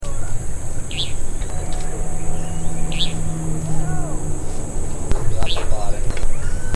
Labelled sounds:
Pied Water Tyrant (Fluvicola pica)
- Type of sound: call
- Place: Lago Bayano, Panama
- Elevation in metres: 90
- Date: 2011-12-08 11:00
- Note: 3 calls, long (noisy) intervals cut